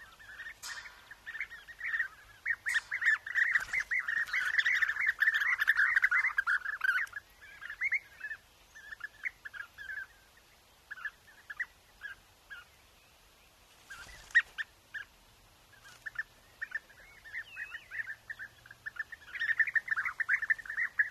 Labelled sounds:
European Bee-eater (Merops apiaster)